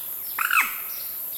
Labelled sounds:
Common Moorhen (Gallinula chloropus)
- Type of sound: alarm call
- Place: Bandırma, Balıkesir, Turkey
- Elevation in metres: 20
- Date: 2010-06-20 16:00
- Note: Unmodified. From the observation tower overlooking the bird colony